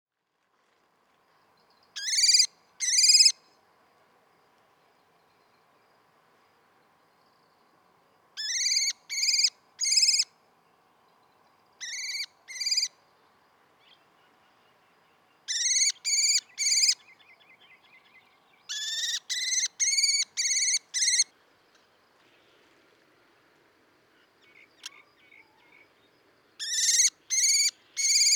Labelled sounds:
Malagasy Kestrel (Falco newtoni)
- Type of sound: call
- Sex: male
- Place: Anakao Ocean Lodge, Madagascar
- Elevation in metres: 10
- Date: 2015-11-07 05:03
- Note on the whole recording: Male with prey courting the female